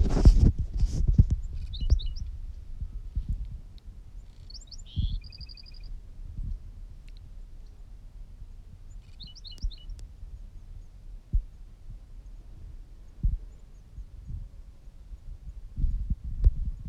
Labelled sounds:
Black-throated Sparrow (Amphispiza bilineata)
- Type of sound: song
- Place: St. George, Washington County, Utah, United States
- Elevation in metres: 1500
- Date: 2020-05-04 05:50